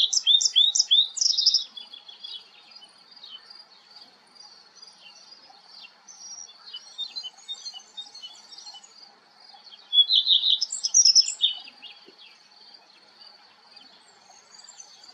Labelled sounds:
Common Redstart (Phoenicurus phoenicurus)